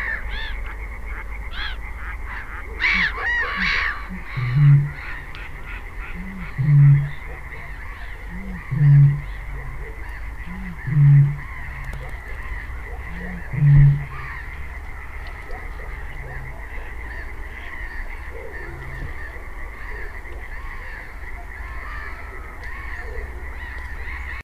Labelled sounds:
Eurasian Bittern (Botaurus stellaris)
- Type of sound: song